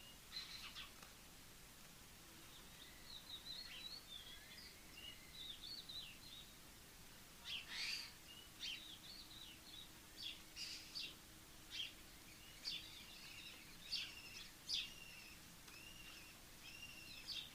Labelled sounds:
Lesser Kestrel (Falco naumanni)